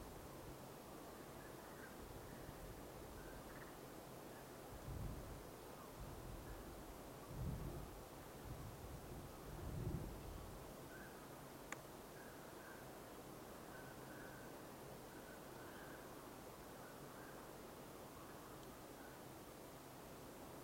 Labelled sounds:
Northern Pintail (Anas acuta)
- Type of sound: call, flight call, nocturnal flight call
- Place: Filey, North Yorkshire, England, United Kingdom
- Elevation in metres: 40
- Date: 2021-02-21 23:19